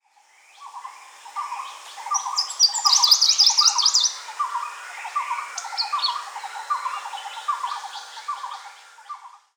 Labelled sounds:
Claudia's Leaf Warbler (Phylloscopus claudiae)
- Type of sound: song
- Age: adult
- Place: Tambon Hin Tung, Amphoe Mueang Nakhon Nayok, Chang Wat Nakhon Nayok, Thailand
- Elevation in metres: 750
- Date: 2019-03-21 08:30